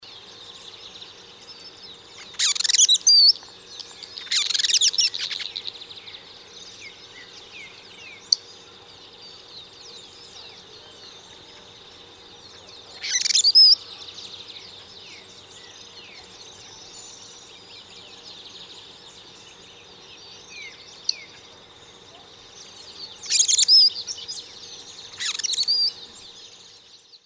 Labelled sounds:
Crested Becard (Pachyramphus validus)
- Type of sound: song
- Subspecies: validus
- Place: Brazil Cunha. Sítio Paraitinga, Brazil
- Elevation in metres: 780
- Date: 2002-12-31 05:32